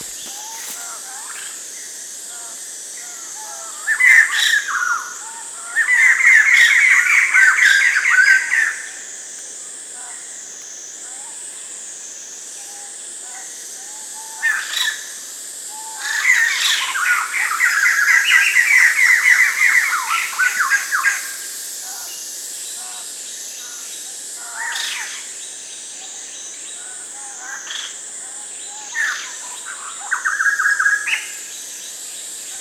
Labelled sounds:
White-crested Laughingthrush (Garrulax leucolophus)
- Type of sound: call, song
- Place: Dong Nai, Tân Phú, Đồng Nai, Vietnam
- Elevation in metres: 130
- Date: 2018-03-25 10:00
- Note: 4 birds a few m up in small trees, in primary forest north of Park HQ